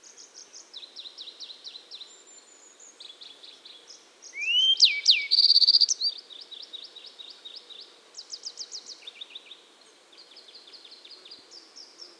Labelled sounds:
Yellow-browed Bunting (Emberiza chrysophrys)
- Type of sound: song